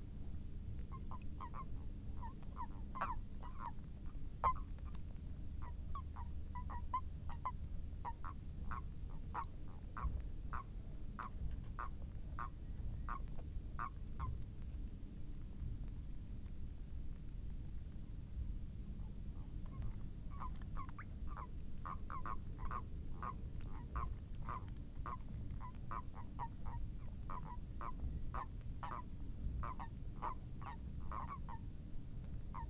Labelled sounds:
Common Toad (Bufo bufo)
- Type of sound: advertisement call